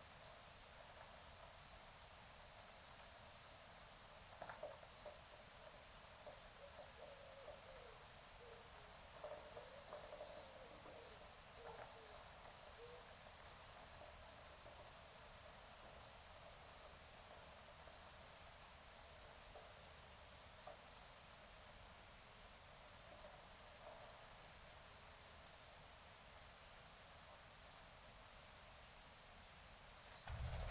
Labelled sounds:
White-rumped Swift (Apus caffer)